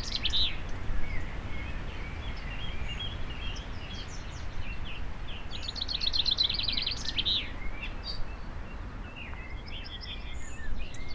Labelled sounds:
Common Blackbird (Turdus merula)